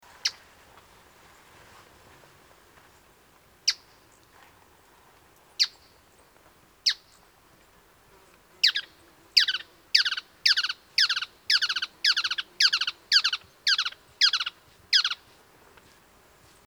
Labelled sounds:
Ash-colored Tapaculo (Myornis senilis)
- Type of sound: song
- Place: Yanacocha reserve, Pichincha, Ecuador
- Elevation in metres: 3300
- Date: 2010-07-05 09:00